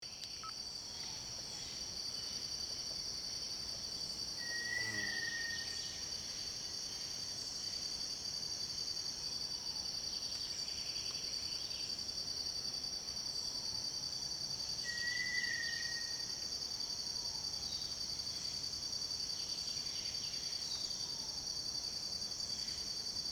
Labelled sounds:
Little Tinamou (Crypturellus soui)
- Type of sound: song
- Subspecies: andrei
- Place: Finca Cachicamo, Santa Ines - Caripe area, Monagas, Venezuela
- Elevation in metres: 1000
- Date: 2014-08-15 08:00
- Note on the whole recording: bird singing on the upper road by the farm - primary forest